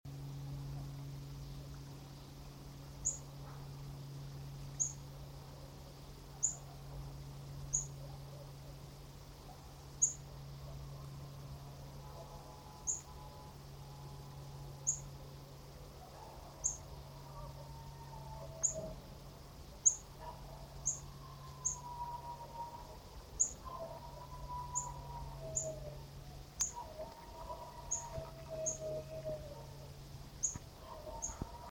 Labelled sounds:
Ashy-throated Warbler (Phylloscopus maculipennis)
- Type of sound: call
- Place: Tashiding, West Sikkim, India
- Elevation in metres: 1400
- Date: 2016-01-10 08:00